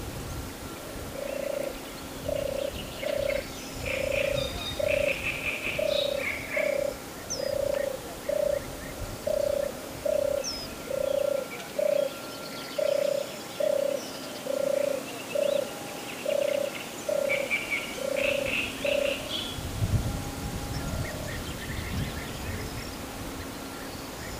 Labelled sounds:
European Turtle Dove (Streptopelia turtur)
- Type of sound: song
- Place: Hoya de Huesca/Plana de Uesca (near Loscorrales), Huesca, Aragón, Spain
- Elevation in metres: 420
- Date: 2020-06-15 20:00